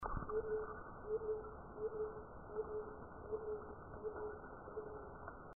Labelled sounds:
Gilded Barbet (Capito auratus)
- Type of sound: song
- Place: Bosque de los Carpinteros - San Jorge/Morelia, Caquetá, Colombia
- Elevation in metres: 260
- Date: 2021-03-13 16:30